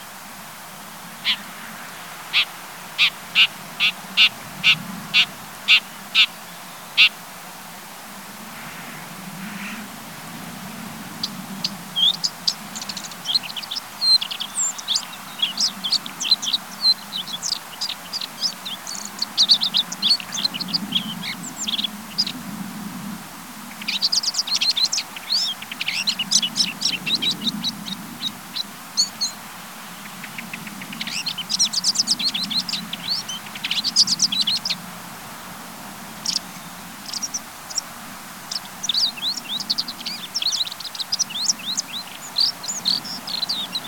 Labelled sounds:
Red-backed Shrike (Lanius collurio)